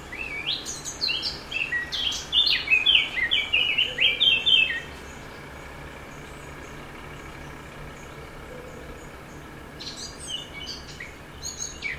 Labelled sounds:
Eurasian Blackcap (Sylvia atricapilla)
- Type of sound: song